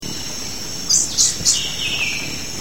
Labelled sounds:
White-shouldered Tanager (Loriotus luctuosus)
- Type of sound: alarm call
- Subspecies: luctuosus
- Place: Behind the aserraderos, Riberalta, Beni, Bolivia
- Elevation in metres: 135
- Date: 1995-06-14 8:00
- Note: A male. The last call of a long series